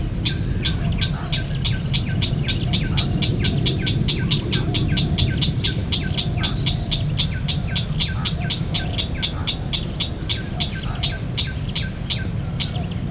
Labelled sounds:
Slaty-breasted Rail (Lewinia striata)
- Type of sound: call
- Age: adult
- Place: Bahtera Track, Singapore
- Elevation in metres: 10
- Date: 2021-08-09 08:24